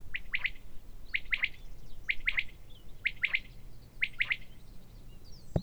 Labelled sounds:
Common Quail (Coturnix coturnix)
- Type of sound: song
- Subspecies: conturbans
- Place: Porto das Cinco Ribeiras, Angra do Heroísmo, Azores, Portugal
- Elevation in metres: 20
- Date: 2022-05-01 10:53